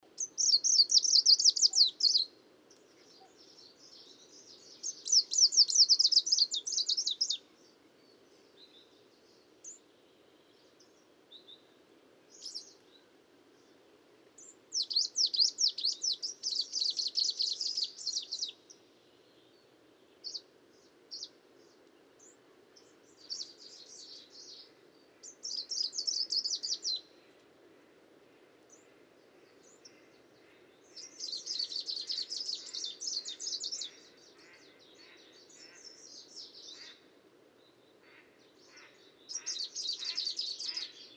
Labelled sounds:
Greenish Warbler (Phylloscopus trochiloides)
- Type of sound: song
- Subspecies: viridanus
- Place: near Akku, Kazakhstan
- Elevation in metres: 170
- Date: 2011-05-14 06:45